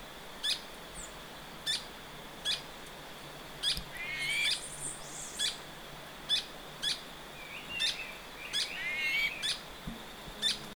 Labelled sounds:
Rusty-backed Spinetail (Cranioleuca vulpina)
- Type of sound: song